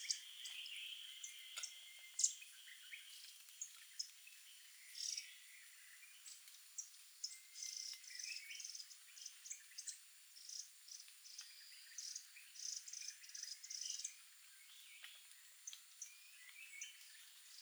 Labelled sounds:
Yellow-bellied Warbler (Abroscopus superciliaris)
- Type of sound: begging call
- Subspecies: superciliaris
- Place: Pha Ngern valley and viewpoint, Vang Vieng, Vientiane Province, Laos
- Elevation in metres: 500
- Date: 2020-05-24 07:30
- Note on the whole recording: A recently fledged juv. in undergrowth fed by parents